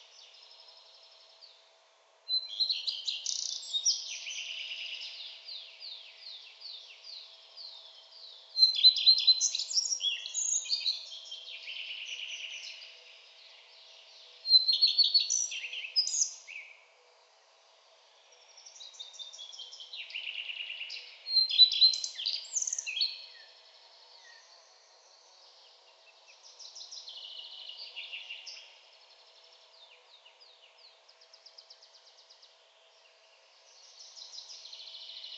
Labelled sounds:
Common Redstart (Phoenicurus phoenicurus)
- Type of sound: song